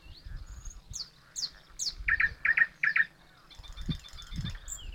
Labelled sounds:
Thrush Nightingale (Luscinia luscinia)
- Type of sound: song
- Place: Klingavälsåns utlopp, Harlösa, Eslöv Municipality, Skåne County, Sweden
- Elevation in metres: 20
- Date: 2022-05-29 09:04